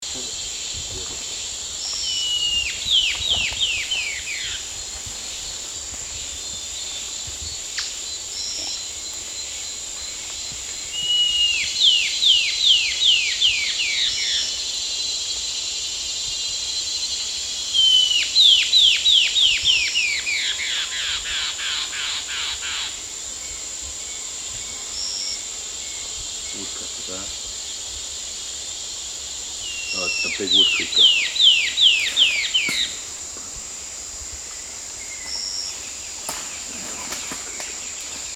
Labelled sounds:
White-breasted Antbird (Rhegmatorhina hoffmannsi)
- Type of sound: song
- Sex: male
- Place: Machadinho D'Oeste, Rondônia, Brazil
- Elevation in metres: 110
- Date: 2018-07-24 07:00